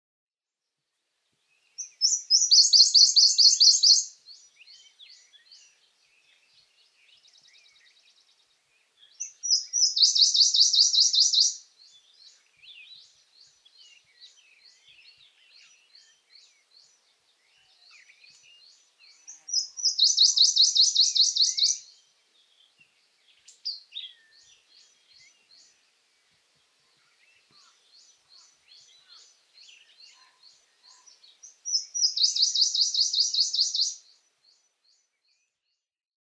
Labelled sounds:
Claudia's Leaf Warbler (Phylloscopus claudiae)
- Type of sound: call, song
- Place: Laoyugou, Beijing, Beijing Shi, China
- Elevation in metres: 1200
- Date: 2020-05-29 06:00